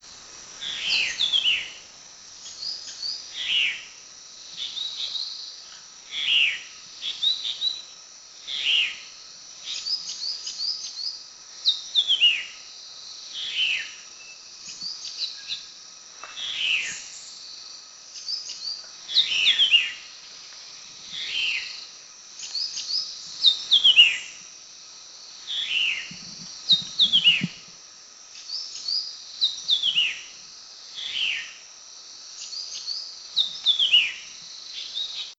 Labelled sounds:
Balicassiao (Dicrurus balicassius)
- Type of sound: song
- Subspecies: samarensis
- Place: Lake Danao, Leyte, Eastern Visayas, Philippines
- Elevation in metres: 700
- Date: 2011-09-15 07:00